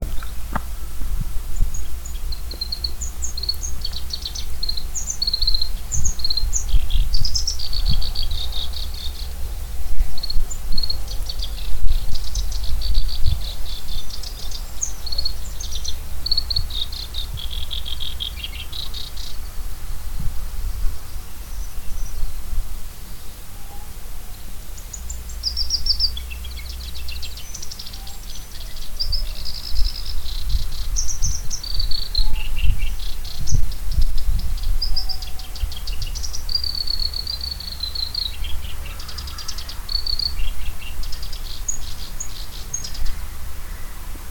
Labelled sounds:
Black-browed Reed Warbler (Acrocephalus bistrigiceps)
- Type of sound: song
- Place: Kirritappu, Japan
- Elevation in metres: 10
- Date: 2014-06-12 07:00